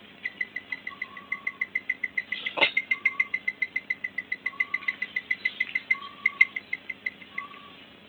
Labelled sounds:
Crested Honey Buzzard (Pernis ptilorhynchus)
- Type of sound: call
- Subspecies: orientalis
- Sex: female
- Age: adult
- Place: Northern Taiwan, Taiwan
- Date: 2021-07-01 12:52